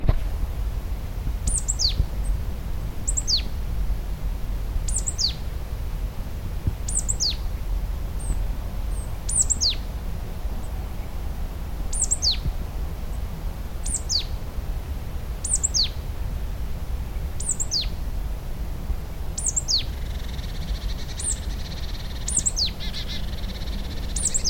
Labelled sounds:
Marsh Tit (Poecile palustris)
- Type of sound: alarm call
- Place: Visteby, Uppsala, Uppsala län, Sweden
- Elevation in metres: 10
- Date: 2020-11-10 15:25